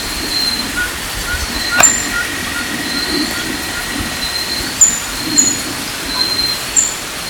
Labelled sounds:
Colima Pygmy Owl (Glaucidium palmarum)
- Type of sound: song
- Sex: male
- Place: Arroyo Santa Barbara, Reserva Monte Mojino, Sonora, Mexico
- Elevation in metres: 800
- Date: 2018-12-13 17:30